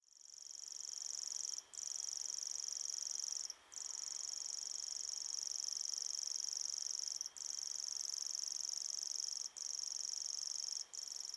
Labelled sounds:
Common Grasshopper Warbler (Locustella naevia)
- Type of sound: song
- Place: Tychy, Tychy, śląskie, Poland
- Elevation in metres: 240
- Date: 2019-06-07 22:30
- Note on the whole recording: A meadow with single trees near a small river, high pass filter 4000 Hz 6 db, ZOOM H1n